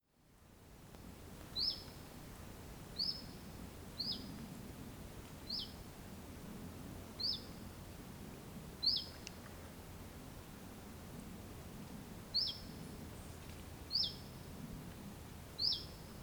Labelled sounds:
Common Chiffchaff (Phylloscopus collybita)
- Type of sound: call, sweeoo call
- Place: Naturpark Stromberg-Heuchelberg, Baden-Württemberg, Germany
- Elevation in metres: 360
- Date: 2017-09-04 17:49